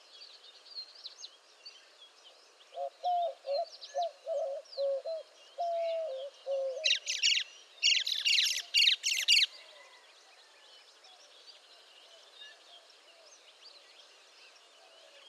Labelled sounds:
White-winged Dove (Zenaida asiatica)
- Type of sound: song